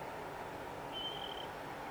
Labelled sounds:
Water Rail (Rallus aquaticus)
- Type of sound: nocturnal flight call
- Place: Viby, Aarhus Municipality, Central Denmark Region, Denmark
- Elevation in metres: 50
- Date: 2024-03-15 04:00
- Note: I thought it was i wader, but was corrected